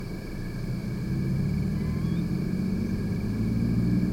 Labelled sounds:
Sora (Porzana carolina)
- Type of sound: nocturnal flight call
- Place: Cavan-Monaghan (near Millbrook), Peterborough County, Ontario, Canada
- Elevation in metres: 240
- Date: 2021-08-15 00:30
- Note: Sora migrating overhead, single "ker-wee" call. NFC monitoring station